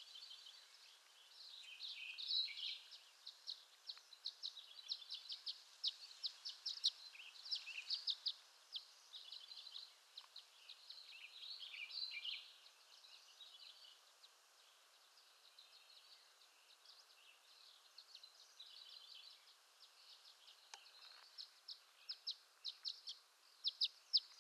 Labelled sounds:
Violet-green Swallow (Tachycineta thalassina)
- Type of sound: flight dawn song